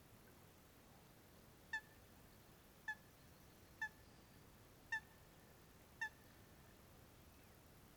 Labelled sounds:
Eurasian Coot (Fulica atra)
- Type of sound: call
- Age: adult
- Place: Gmina Rydzyna (near Tarnowałąka), leszczyński, Wielkopolskie, Poland
- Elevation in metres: 80
- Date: 2021-07-19 13:48
- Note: Small gravel pit adjacent to coniferous forest. At least 5 adults with at least 10 pullus. Recorder Zoom H1n. No edit. The same bird as on XC664027